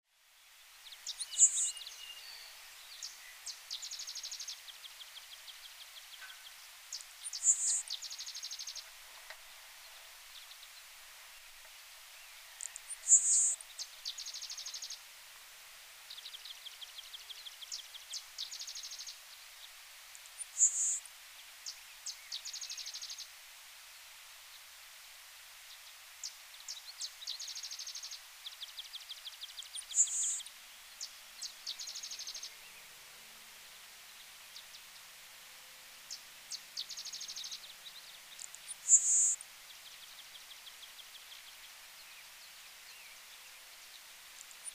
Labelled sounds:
LeConte's Sparrow (Ammospiza leconteii)
- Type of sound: song
- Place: Sax-Zim Bog, St. Louis Co., Minnesota, United States
- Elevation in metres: 400
- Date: 2021-06-19 06:30